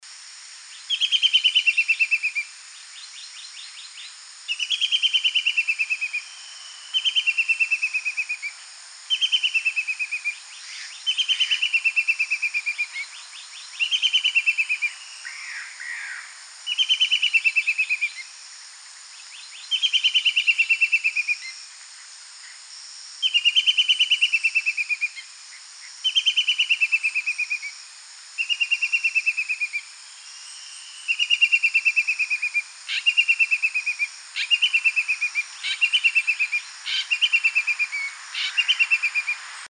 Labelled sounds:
White-throated Kingfisher (Halcyon smyrnensis)
- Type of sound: call, song
- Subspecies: gularis
- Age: adult
- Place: Near waterfall trail, Samar National Park, Eastern Visayas, Philippines
- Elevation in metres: 190
- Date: 2020-02-22 08:01